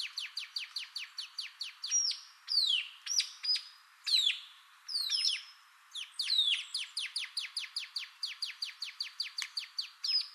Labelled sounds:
White-capped Tanager (Sericossypha albocristata)